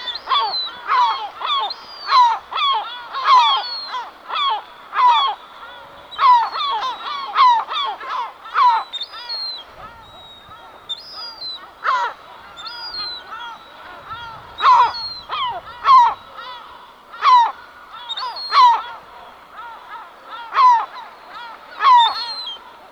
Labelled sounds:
Yellow-legged Gull (Larus michahellis)
- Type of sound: call
- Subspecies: lusitanicus
- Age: adult, juvenile, nestling
- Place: Peniche, Leiria District, Portugal
- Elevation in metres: 40
- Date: 2023-07-20 08:00